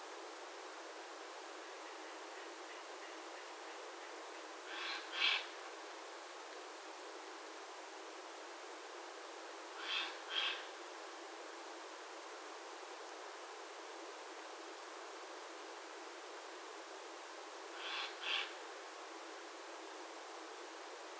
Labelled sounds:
Eurasian Jay (Garrulus glandarius)
- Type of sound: call